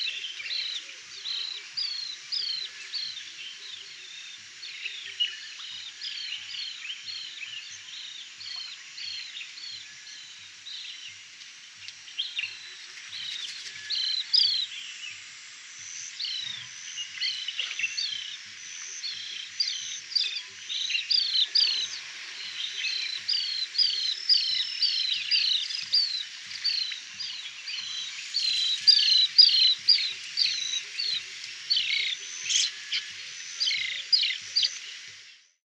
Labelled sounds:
Little Bee-eater (Merops pusillus)
- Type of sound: call